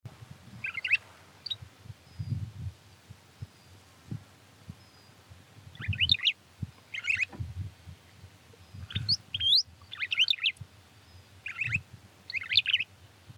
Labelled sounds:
Tawny-headed Swallow (Alopochelidon fucata)
- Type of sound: call, song
- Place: Patrocínio, Minas Gerais State, Brazil
- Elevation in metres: 950
- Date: 2011-08-31 08:30